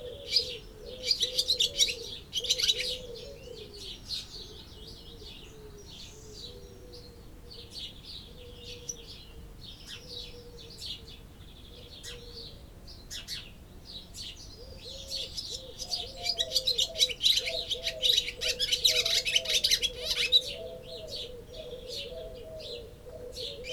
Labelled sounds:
Barn Swallow (Hirundo rustica)
- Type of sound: call